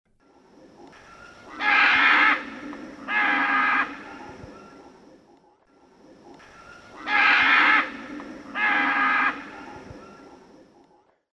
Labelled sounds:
Red-and-green Macaw (Ara chloropterus)
- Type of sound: flight call
- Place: Loreto: 'Cushabatay Camp 2', ca. 79 km WNW of Contanama, Peru
- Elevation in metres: 475
- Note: Moore et al. 2013: Bird Sounds of Ecuador DVD A pair. 350-600 m. Looped once